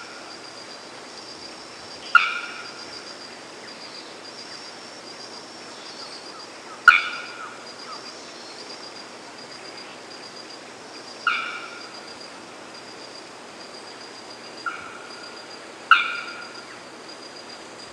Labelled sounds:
Bearded Bellbird (Procnias averano)